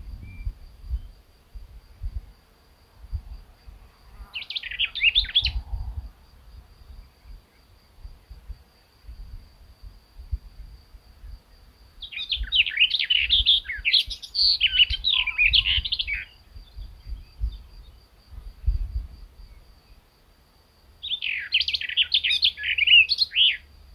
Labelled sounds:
Barred Warbler (Curruca nisoria)
- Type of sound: song